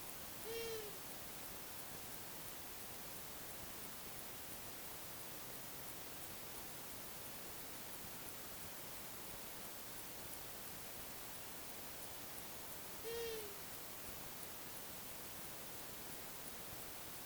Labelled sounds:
Long-eared Owl (Asio otus)
- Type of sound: alarm call, duet, song
- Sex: female, male
- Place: South Yorkshire Peak District, United Kingdom
- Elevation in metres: 350
- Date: 2021-03-06 18:45
- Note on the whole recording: automated recording using audiomoth. Female calling, then at 01:38 appears to have an altercation with a male Tawny Owl, before male and female start calling again duetting , so they presumably won the argument. A couple of wingclaps also audible